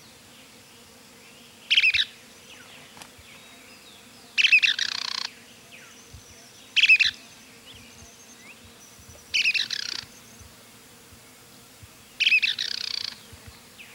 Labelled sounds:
Lesser Wagtail-Tyrant (Stigmatura napensis)
- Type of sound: song